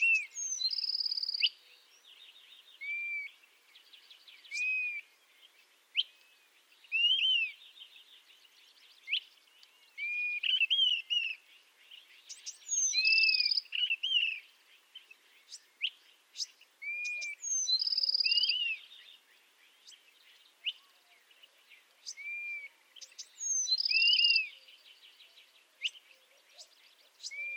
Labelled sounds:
Dusky-capped Flycatcher (Myiarchus tuberculifer)
- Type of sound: dawn song